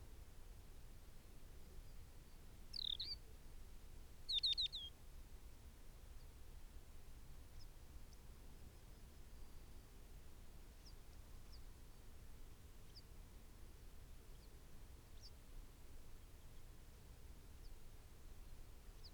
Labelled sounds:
Eurasian Skylark (Alauda arvensis)
- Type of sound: call, flight call
- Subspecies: arvensis
- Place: Ryedale District (near West Lutton), North Yorkshire, England, United Kingdom
- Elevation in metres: 120
- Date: 2021-07-20 07:14